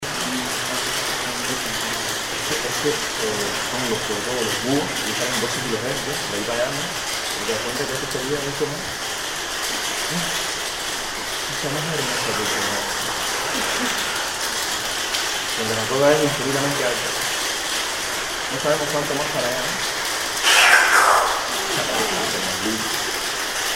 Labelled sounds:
Oilbird (Steatornis caripensis)
- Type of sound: song
- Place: El canon del Rio Claro, Antioquia, Colombia
- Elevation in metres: 300
- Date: 2012-09-07 21:45